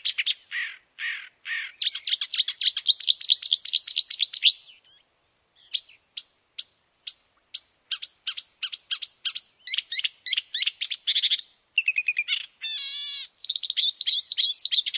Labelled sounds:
Marsh Warbler (Acrocephalus palustris)